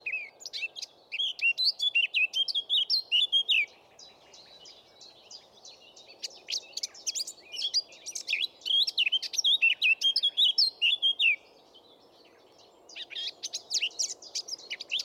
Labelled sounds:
Eurasian Blackcap (Sylvia atricapilla)
- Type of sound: song
- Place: Wrabness Nature reserve, Essex, England, United Kingdom
- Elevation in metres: 0
- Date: 2018-05-07 06:00
- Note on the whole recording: Recorded in a small tree alongside a path in the reserve